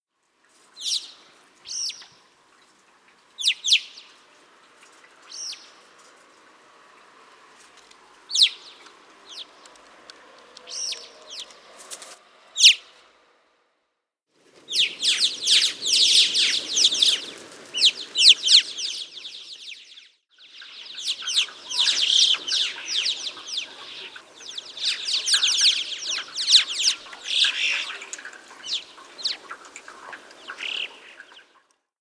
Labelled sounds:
Alpine Chough (Pyrrhocorax graculus)
- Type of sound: call, flight call
- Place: Malga San Giorgio, Lessinia, Verona, Veneto, Italy
- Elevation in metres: 1500
- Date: 2012-12-25 09:00